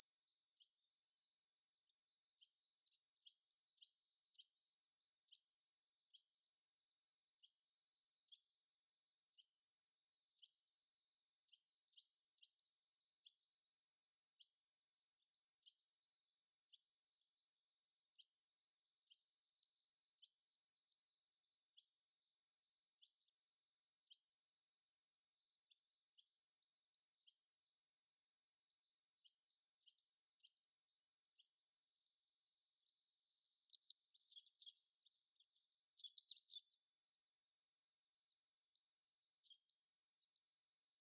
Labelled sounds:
Cedar Waxwing (Bombycilla cedrorum)
- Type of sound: call
- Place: Oaxaca, San Augustin Etla, terreno de Golf, Mexico
- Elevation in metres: 1700
- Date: 2021-02-24 07:30
- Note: wildtronics mono amplified Tascam Dr05 remove low pitch